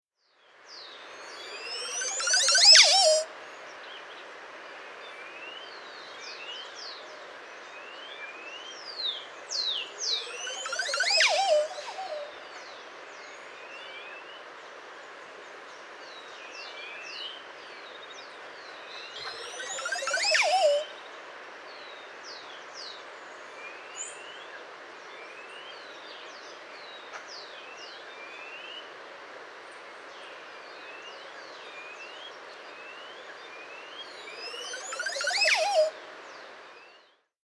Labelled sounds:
Montezuma Oropendola (Psarocolius montezuma)
- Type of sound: song
- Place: area around Kiri lodge near Tapantí NP, Cartago, Costa Rica
- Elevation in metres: 1200
- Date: 2010-03-16 11:20
- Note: (Background: Clay-coloured Thrush, Rufous-collared Sparrow)